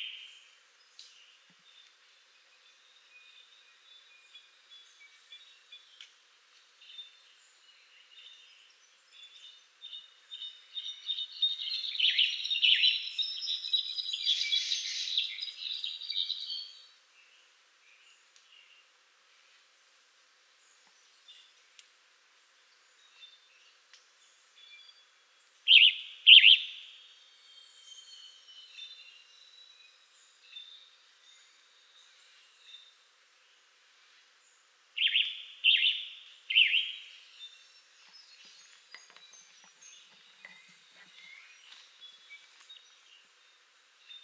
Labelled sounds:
Flame-colored Tanager (Piranga bidentata)
- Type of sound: song